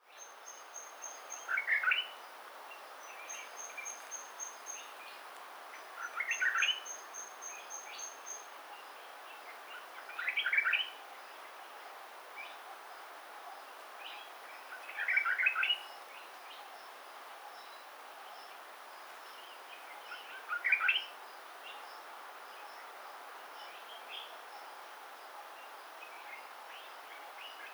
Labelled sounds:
Little Greenbul (Eurillas virens)
- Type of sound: song
- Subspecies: erythroptera
- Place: Forêt de Diembéring, Oussouye, Casamance, Senegal
- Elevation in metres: 20
- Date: 2017-03-06 08:00